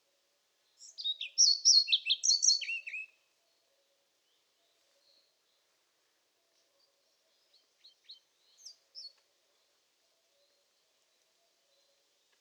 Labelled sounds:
European Pied Flycatcher (Ficedula hypoleuca)
- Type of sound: song
- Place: Fontainebleau, Seine-et-Marne, Île-de-France, France
- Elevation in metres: 130
- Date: 2020-05-18 06:00